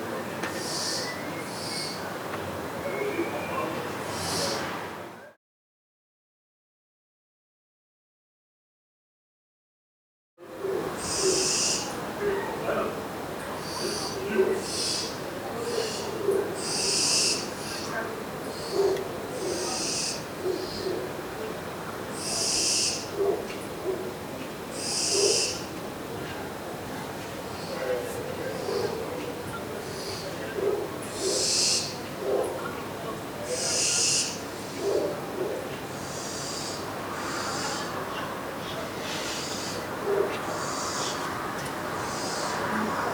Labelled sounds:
Western Barn Owl (Tyto alba)